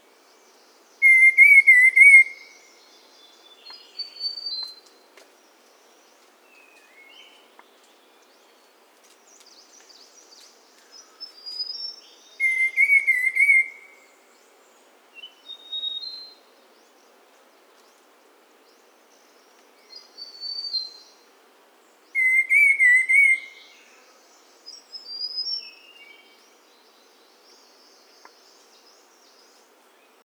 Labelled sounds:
Cachar Wedge-billed Babbler (Stachyris roberti)
- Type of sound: song